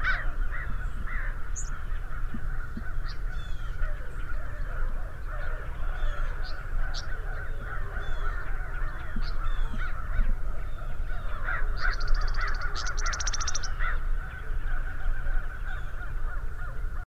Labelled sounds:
Eastern Meadowlark (Sturnella magna)
- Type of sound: call